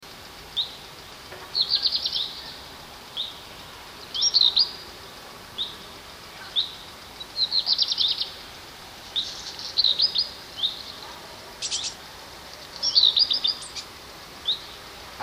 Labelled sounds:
Black Redstart (Phoenicurus ochruros)
- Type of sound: call, song
- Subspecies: gibraltariensis
- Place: Parentis-en-Born, Landes forest, Aquitaine, France
- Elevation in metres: 40
- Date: 2013-04-20 20:30
- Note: Not modified recording. Hedgerows of Cherry-laurel in urban gardens